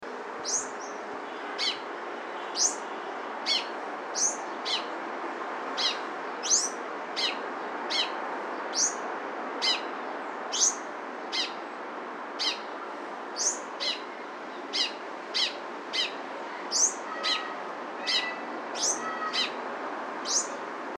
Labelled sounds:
Crimson-backed Tanager (Ramphocelus dimidiatus)
- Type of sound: call
- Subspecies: dimidiatus
- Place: Betania, Panama (near Panamá), Panamá, Panamá, Panama
- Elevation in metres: 60
- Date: 2019-02-04 09:30